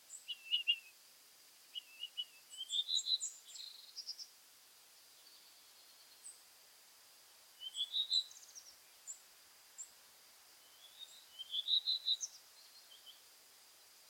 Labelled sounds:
Semicollared Flycatcher (Ficedula semitorquata)
- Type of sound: song